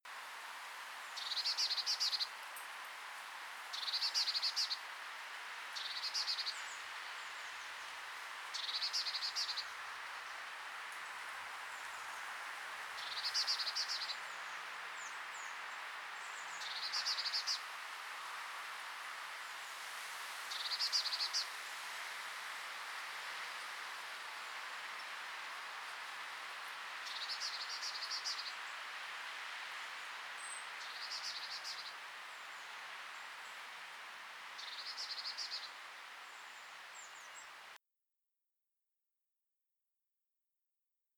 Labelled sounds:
Eurasian Blue Tit (Cyanistes caeruleus)
- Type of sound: call
- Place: Great Britain (near Oxford), Oxfordshire, England, United Kingdom
- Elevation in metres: 70
- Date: 2020-02-22 12:10
- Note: St. Hugh College garden. Recorder Zoom H1. No edit. Heavy traffic in the background